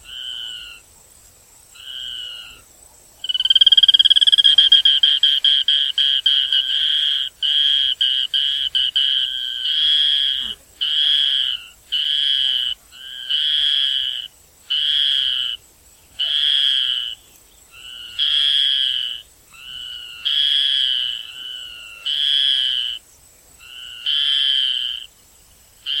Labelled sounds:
Ocellated Crake (Micropygia schomburgkii)
- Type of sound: call, song
- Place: Brasilia, Brasilia, Federal District, Brazil
- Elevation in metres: 1200
- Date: 2015-09-05 17:00